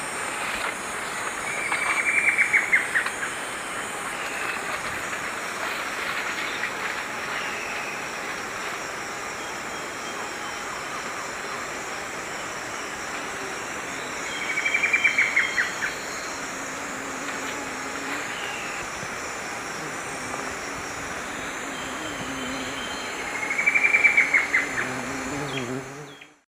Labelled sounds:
Ancient Antwren (Herpsilochmus gentryi)
- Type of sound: song